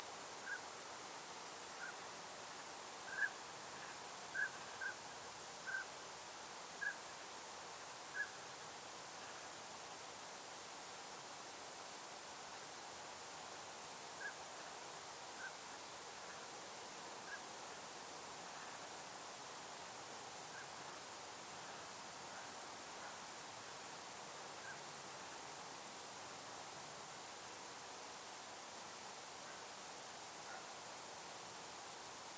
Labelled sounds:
Northern Pintail (Anas acuta)
- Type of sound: nocturnal flight call
- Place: Amersfoort, Amersfoort, Utrecht, Netherlands
- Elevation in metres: 30
- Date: 2021-03-22 21:18